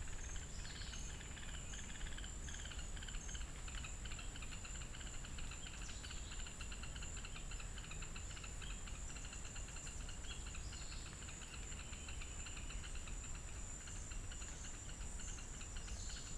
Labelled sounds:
Plain-brown Woodcreeper (Dendrocincla fuliginosa)
- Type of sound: song